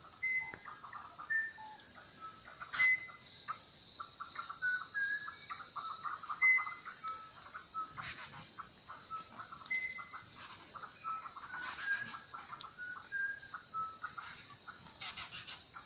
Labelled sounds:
Song Wren (Cyphorhinus phaeocephalus)